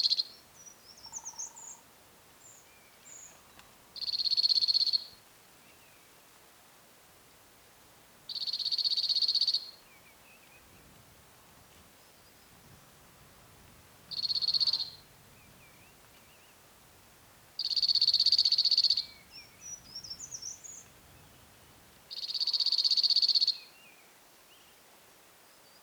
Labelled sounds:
Cirl Bunting (Emberiza cirlus)
- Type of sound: song